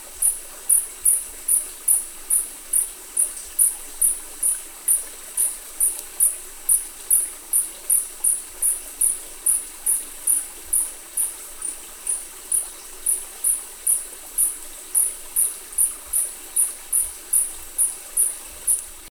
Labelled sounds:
Blue-chinned Sapphire (Chlorestes notata)
- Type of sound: canto